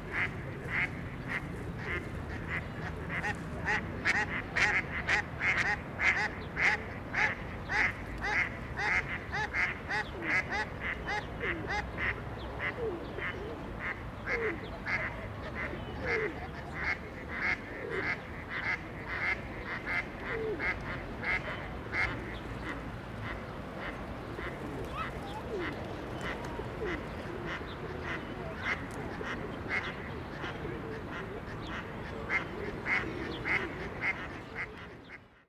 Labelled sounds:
Mallard (Anas platyrhynchos)